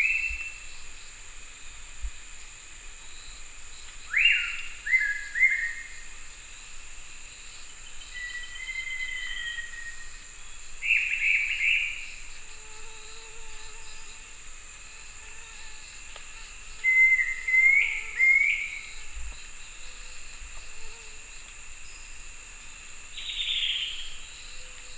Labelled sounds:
Lawrence's Thrush (Turdus lawrencii)